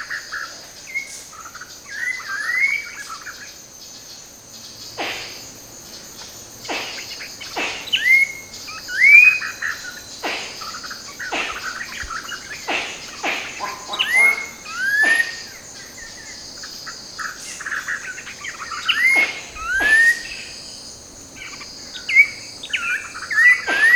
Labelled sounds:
Tanzanian Illadopsis (Illadopsis distans)
- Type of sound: song